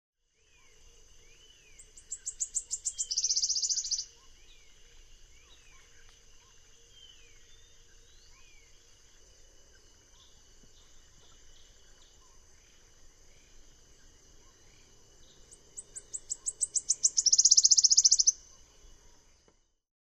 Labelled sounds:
Wood Warbler (Phylloscopus sibilatrix)